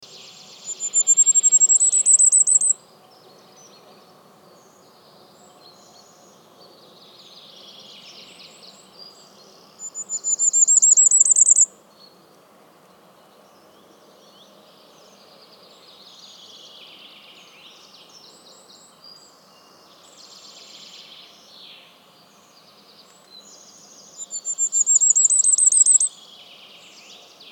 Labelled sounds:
Common Firecrest (Regulus ignicapilla)
- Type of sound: call, song
- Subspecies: ignicapilla
- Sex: male
- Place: Forêt Domaniale de Rambouillet (near Saint-Léger-en-Yvelines), Yvelines, Île-de-France, France
- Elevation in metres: 150
- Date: 2013-04-29 08:30
- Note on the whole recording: Mostly singing. But calls too by the same bird ( starting at 1:38 )